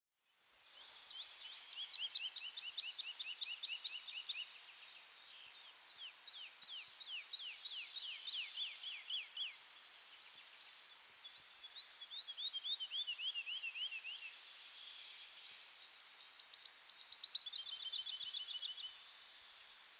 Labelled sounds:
Woodlark (Lullula arborea)
- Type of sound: song
- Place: Stendal (near Gollensdorf), Sachsen-Anhalt, Germany
- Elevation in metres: 20
- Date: 2016-05-06 10:30